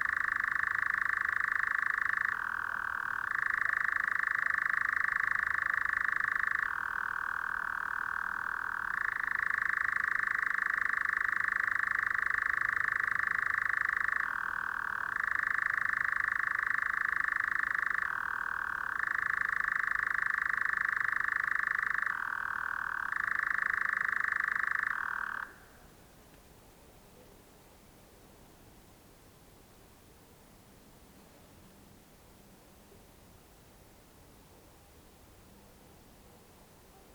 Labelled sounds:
European Nightjar (Caprimulgus europaeus)